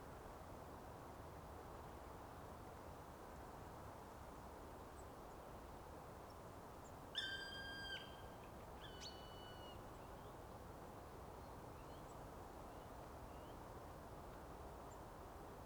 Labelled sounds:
Black Woodpecker (Dryocopus martius)
- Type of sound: call
- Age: adult
- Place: Gmina Rydzyna (near Kłoda), leszczyński, Wielkopolskie, Poland
- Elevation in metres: 90
- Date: 2021-02-25 15:48
- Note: Edge of coniferous forest adjacent to meadow complex in small river valley. 2 birds. Recorder Zoom H1N. The same bird as on XC 625167